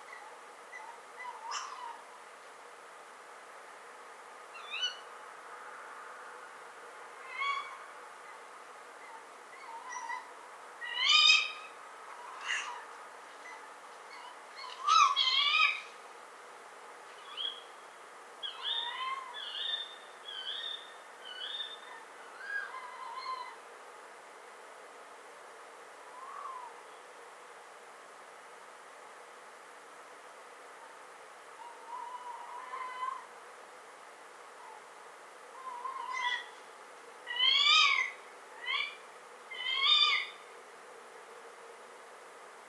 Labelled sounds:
Tawny Owl (Strix aluco)